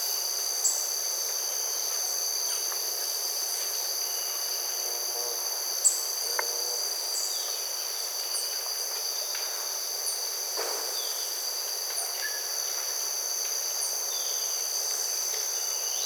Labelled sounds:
Fiery-throated Fruiteater (Pipreola chlorolepidota)
- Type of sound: call
- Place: Wild Sumaco, Napo, Ecuador
- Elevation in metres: 1700
- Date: 2023-10-07 07:30